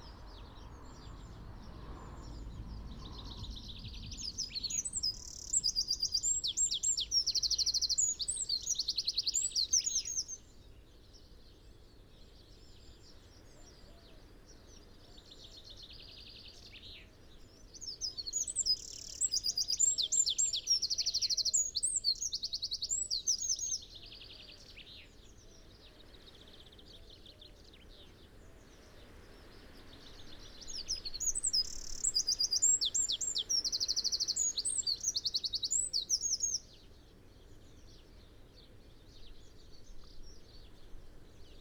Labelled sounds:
Eurasian Wren (Troglodytes troglodytes)
- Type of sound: song